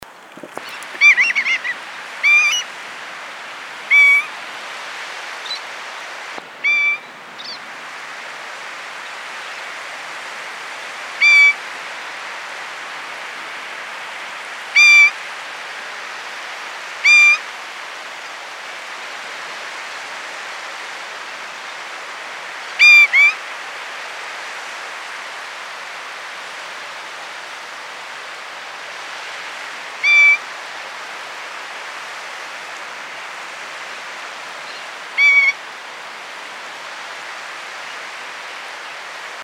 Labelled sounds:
Willet (Tringa semipalmata)
- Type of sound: call
- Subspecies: inornata
- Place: Broussard Beach, Cameron, Louisiana, United States
- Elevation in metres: 0
- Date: 2015-05-02 18:30
- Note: Chatter calls in flight as two of three birds were chased from foraging site by a T. s. semipalmata. The remaining bird gave the 'gull-like' calls after the initial chatter